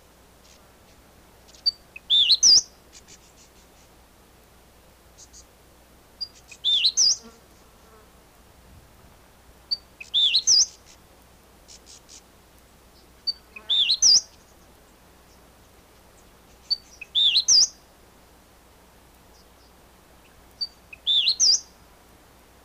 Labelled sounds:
Eastern Bristlebird (Dasyornis brachypterus)